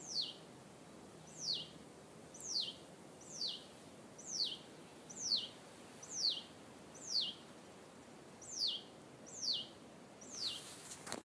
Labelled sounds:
Hutton's Vireo (Vireo huttoni)
- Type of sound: song
- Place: San Marcos, Hays County, Texas, United States
- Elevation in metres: 200
- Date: 2016-03-22 10:35
- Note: Two male were calling back and forth. This recording is only of one of the males singing